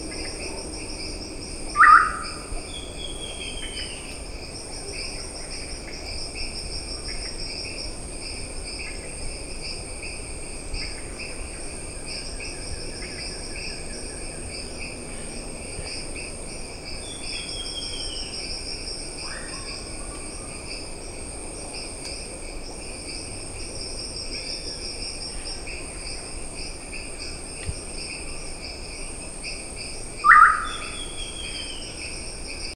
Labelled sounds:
Black-capped Tinamou (Crypturellus atrocapillus)
- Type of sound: song